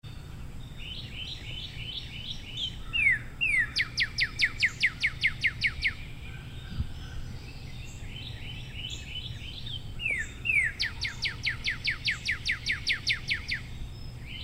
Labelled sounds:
Northern Cardinal (Cardinalis cardinalis)
- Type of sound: song
- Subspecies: cardinalis
- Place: Knoxville, Tennessee, United States
- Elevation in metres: 200
- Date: 2011-06-25